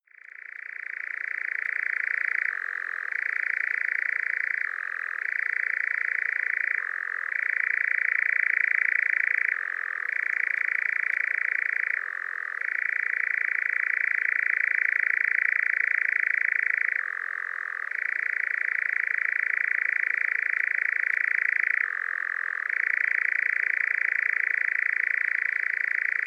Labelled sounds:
European Nightjar (Caprimulgus europaeus)
- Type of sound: call, song
- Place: Bleekersvallei (near De Koog), Texel, Noord-Holland, Netherlands
- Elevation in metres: 10
- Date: 2021-05-28 23:07